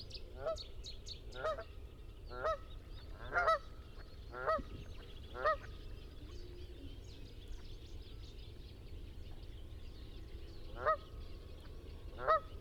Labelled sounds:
Cetti's Warbler (Cettia cetti)
- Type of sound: song